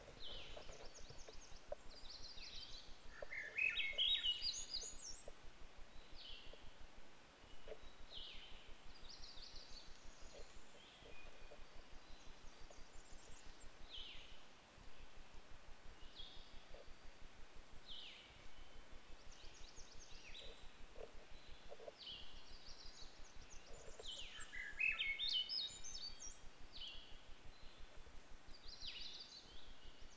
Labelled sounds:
Swainson's Thrush (Catharus ustulatus)
- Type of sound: song